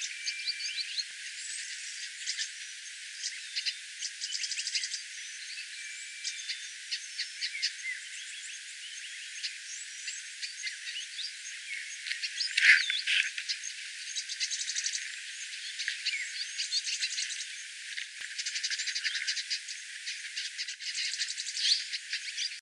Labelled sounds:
Dusky Indigobird (Vidua funerea)
- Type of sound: song